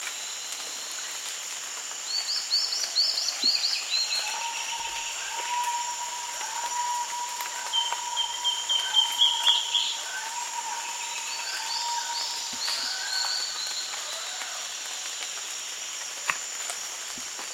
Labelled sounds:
Spot-backed Antbird (Hylophylax naevius)
- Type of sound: song
- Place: Regina, Rivière de la Manaré, French Guiana
- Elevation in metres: 50
- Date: 2019-04-19 08:30